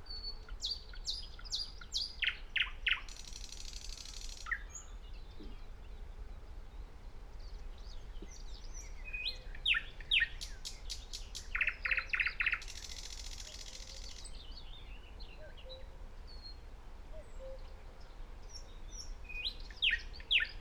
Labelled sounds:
Thrush Nightingale (Luscinia luscinia)
- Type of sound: song